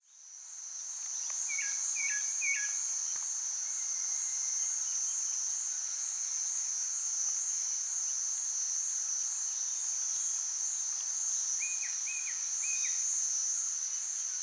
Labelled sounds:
Black-breasted Thrush (Turdus dissimilis)
- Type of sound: song
- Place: Chiang Dao Wildlife Sanctuary, Den Ya Khat substation, Chiang Dao District, Chiang Mai, Thailand
- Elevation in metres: 1100
- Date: 2022-04-12 13:00